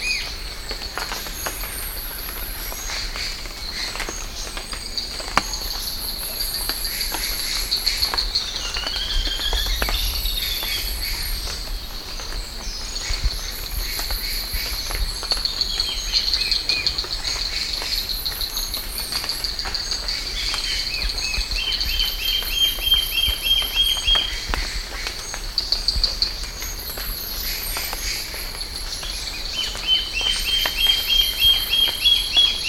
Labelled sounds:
Rufous-breasted Leaftosser (Sclerurus scansor)
- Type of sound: song